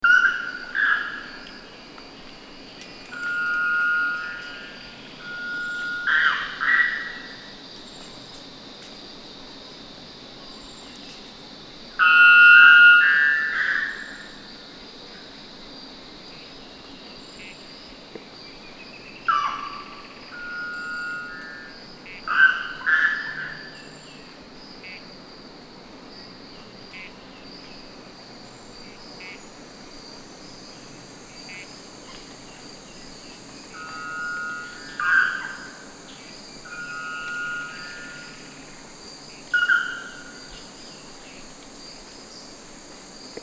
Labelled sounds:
White Bellbird (Procnias albus)
- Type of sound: canto
- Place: FLONA de Carajás, Parauapebas-PA, Pará, Brazil
- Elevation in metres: 400
- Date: 2014-07-18 09:40